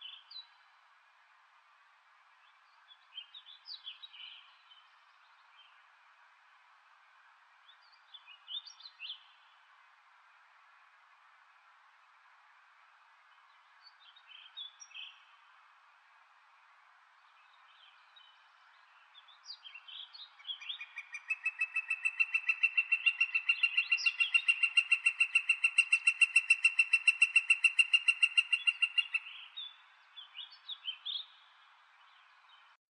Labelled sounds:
Northern Flicker (Colaptes auratus)
- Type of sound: song